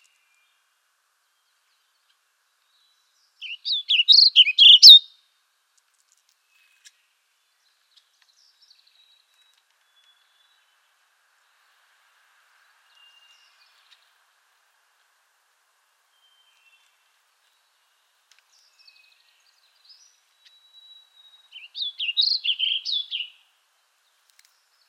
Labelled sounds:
Warbling Vireo (Vireo gilvus)